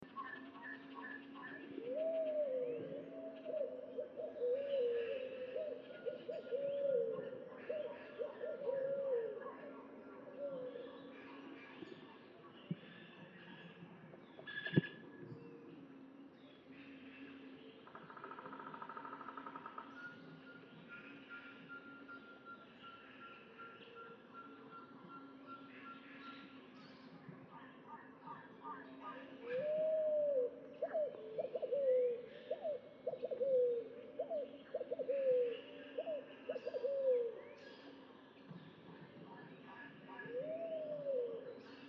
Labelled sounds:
Red-billed Pigeon (Patagioenas flavirostris)
- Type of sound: song
- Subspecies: restricta
- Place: Tecuitata (pueblo), Nayarit, Mexico
- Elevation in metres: 500
- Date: 2019-04-28 06:33
- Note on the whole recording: at least three birds singing